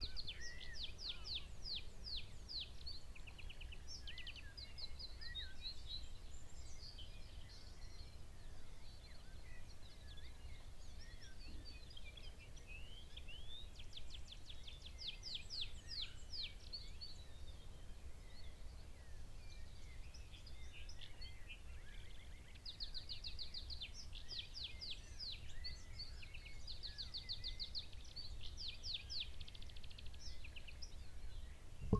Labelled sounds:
Atlantic Canary (Serinus canaria)
- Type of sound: song
- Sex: male
- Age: adult
- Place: Pedro Miguel, Horta, Azores, Portugal
- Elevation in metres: 400
- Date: 2023-04-16 20:25